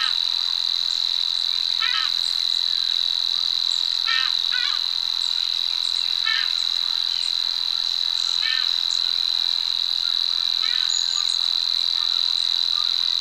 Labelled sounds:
Savi's Warbler (Locustella luscinioides)
- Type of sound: song